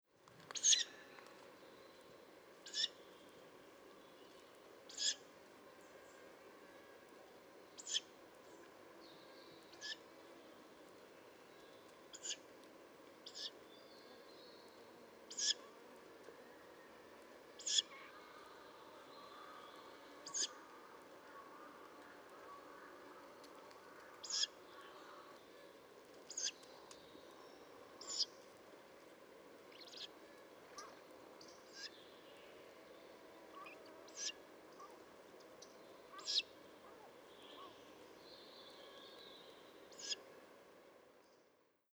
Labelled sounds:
Ural Owl (Strix uralensis)
- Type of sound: begging call
- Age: juvenile
- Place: Filipstad, Värmlands län, Sweden
- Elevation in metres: 140
- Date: 2018-06-01 22:31